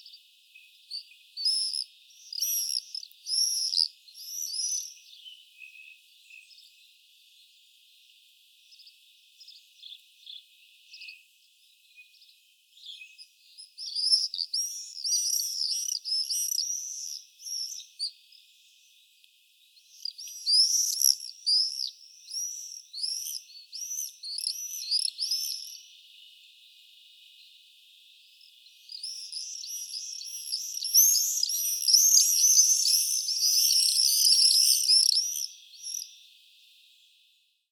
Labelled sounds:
Common Swift (Apus apus)
- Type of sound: flight call